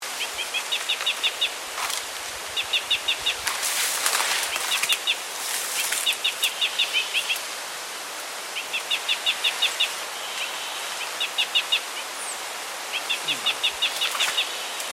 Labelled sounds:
Hispaniolan Crossbill (Loxia megaplaga)
- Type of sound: call
- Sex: female
- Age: adult
- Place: Sierra de Bhaoruco, Pedernales, Pedernales Province, Dominican Republic
- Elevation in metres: 1300
- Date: 2023-02-04 09:00
- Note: About 15m away in pine forest